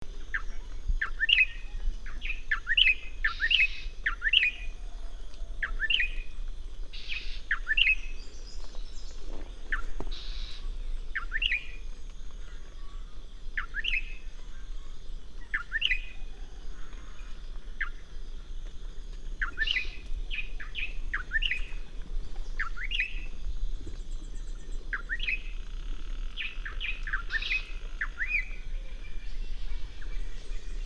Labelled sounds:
Madagascar Swamp Warbler (Acrocephalus newtoni)
- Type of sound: song
- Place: Moramanga, Toamasina, Madagascar
- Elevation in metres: 950
- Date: 2010-11-22 07:30